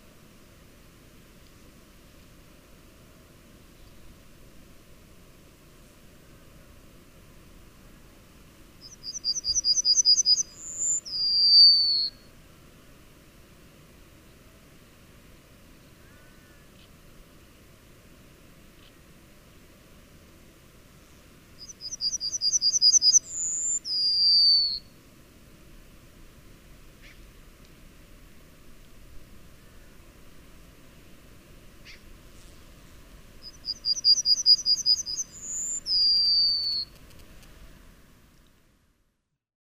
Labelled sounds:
Pine Bunting (Emberiza leucocephalos)
- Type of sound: song